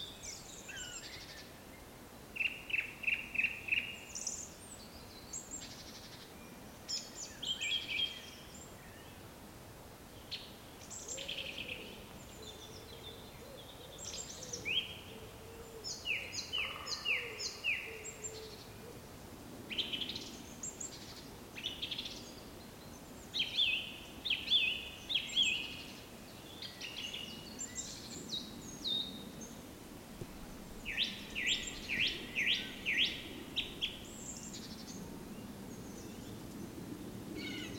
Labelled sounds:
Song Thrush (Turdus philomelos)
- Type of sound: song